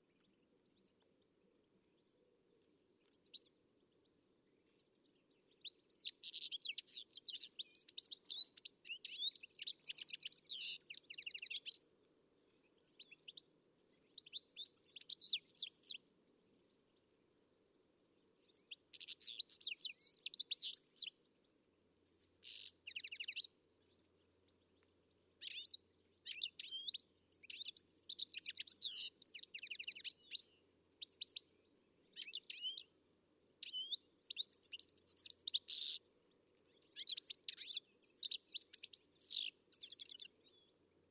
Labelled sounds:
European Goldfinch (Carduelis carduelis)
- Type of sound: song